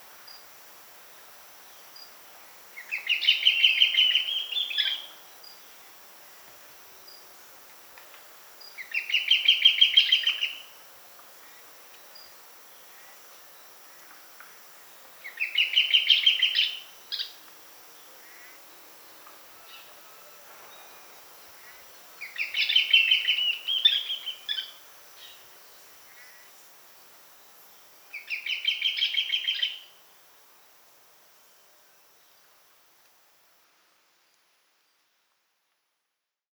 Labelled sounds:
Dusky Antbird (Cercomacroides tyrannina)
- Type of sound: song